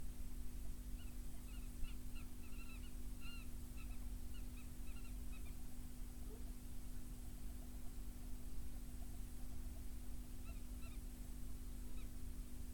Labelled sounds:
Black-tailed Godwit (Limosa limosa)
- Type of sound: flight call, nocturnal flight call
- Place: Flamborough, East Riding of Yorkshire, England, United Kingdom
- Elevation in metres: 50
- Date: 2021-04-18 23:22